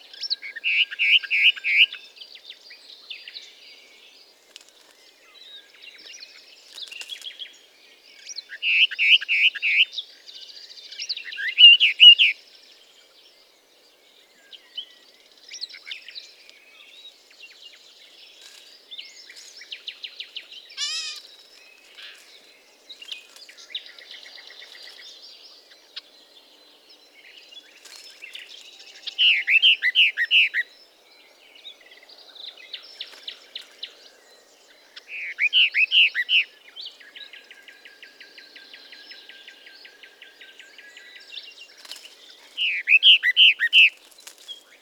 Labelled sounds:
Western Orphean Warbler (Curruca hortensis)
- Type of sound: song